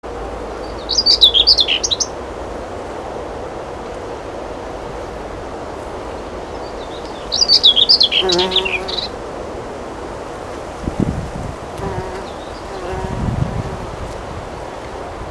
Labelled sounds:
Common Whitethroat (Curruca communis)
- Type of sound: song
- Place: Cheboksary, gorod Cheboksary, Chuvashia, Russian Federation
- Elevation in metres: 170
- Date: 2015-06-15 09:00